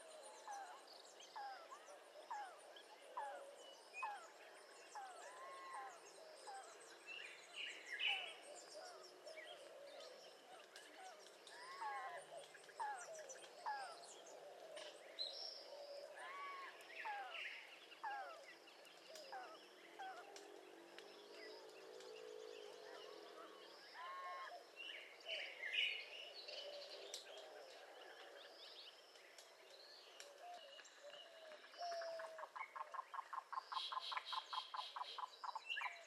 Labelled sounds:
Yellow-billed Cuckoo (Coccyzus americanus)